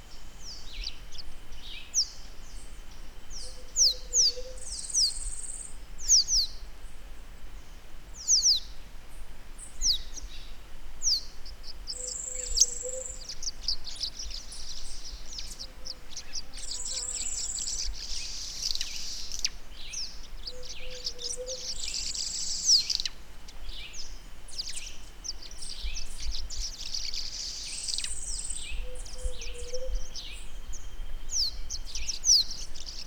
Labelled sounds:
Blue-and-white Swallow (Pygochelidon cyanoleuca)
- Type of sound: song